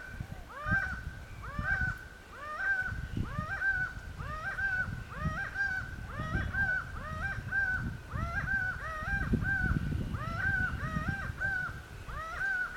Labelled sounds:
Laughing Falcon (Herpetotheres cachinnans)